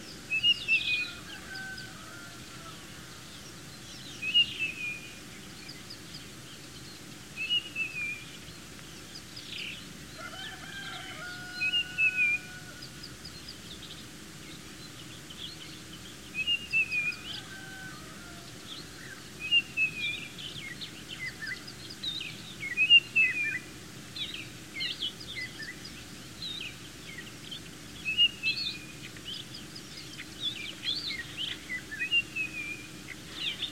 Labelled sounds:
Red-winged Lark (Mirafra hypermetra)
- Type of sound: song
- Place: Kisongo, Arusha, Tanzania
- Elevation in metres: 1400
- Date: 2011-11-22 06:00
- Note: Dry hills with houses and farms around